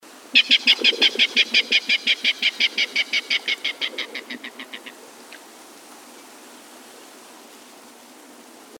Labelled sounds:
Clapper Rail (Rallus crepitans)
- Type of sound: 'chuff' series
- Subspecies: saturatus
- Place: E of Sabine River Bridge, Cameron Par., LA, United States
- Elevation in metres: 1
- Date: 2011-05-05 18:30
- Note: Vocalizations in response to playback from one of several individuals (unseen) in saltmarsh below bridge